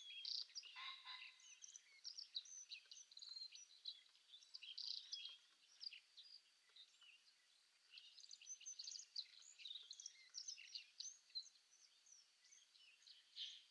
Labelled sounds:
Black-faced Bunting (Emberiza spodocephala)
- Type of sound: subsong